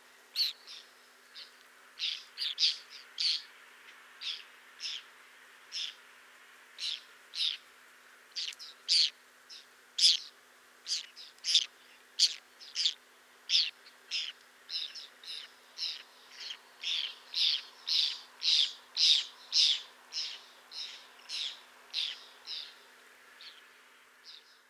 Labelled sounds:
Whiskered Tern (Chlidonias hybrida)
- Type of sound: flight call